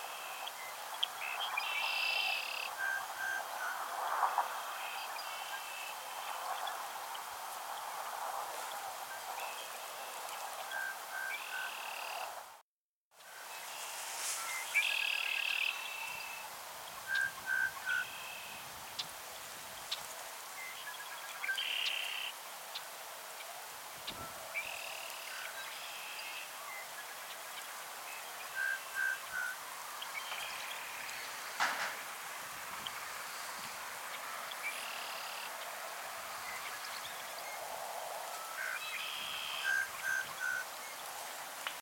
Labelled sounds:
Red-winged Blackbird (Agelaius phoeniceus)
- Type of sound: song